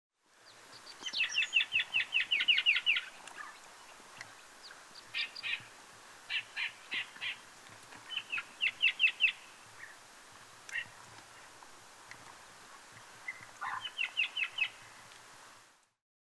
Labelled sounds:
Red-fronted Rosefinch (Carpodacus puniceus)
- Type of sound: call, song
- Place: Kanda Shan pass, Nangqian, Qinghai, China
- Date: 2019-07-13 07:30